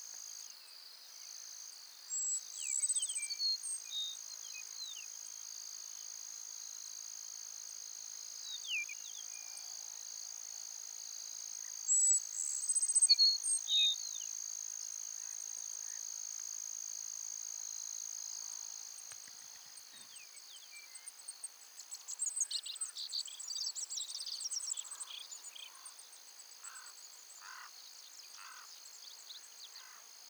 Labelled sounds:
Cassin's Sparrow (Peucaea cassinii)